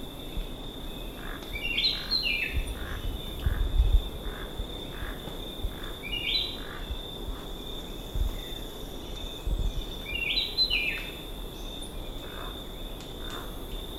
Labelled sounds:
Grey-breasted Wood Wren (Henicorhina leucophrys)